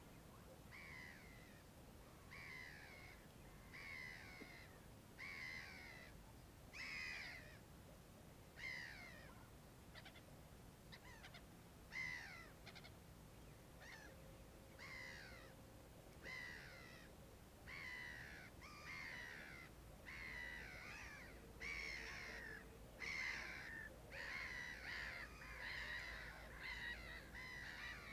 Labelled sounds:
Black-headed Gull (Chroicocephalus ridibundus)
- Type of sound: flight call
- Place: Gmina Osieczna (near Wojnowice), leszczyński, Wielkopolskie, Poland
- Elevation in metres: 70
- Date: 2021-03-25 17:57
- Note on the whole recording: Lake (57 ha) with reed beds. Recorder Zoom H1n. No edit. At least 5 birds